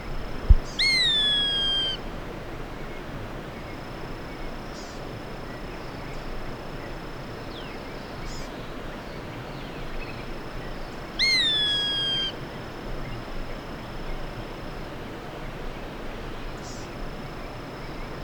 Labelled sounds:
Grey Hawk (Buteo plagiatus)
- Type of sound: call
- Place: Cayo; Mountain Pine Ridge Forest Reserve, San Miguel Line, Belize
- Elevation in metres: 410
- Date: 2016-05-12 06:00
- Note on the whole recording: Perched on exposed dead snag. Cyanerpes cyaneus faint in the background. Same individual as XC319085. Field Number: BZ2016 JRS 070